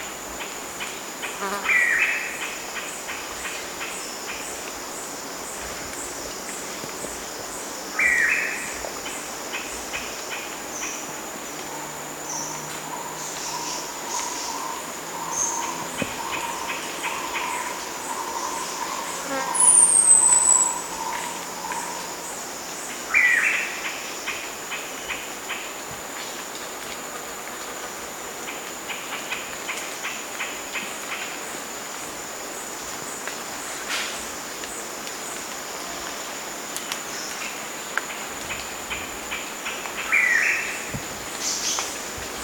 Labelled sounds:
Blue Pitta (Hydrornis cyaneus)
- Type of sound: call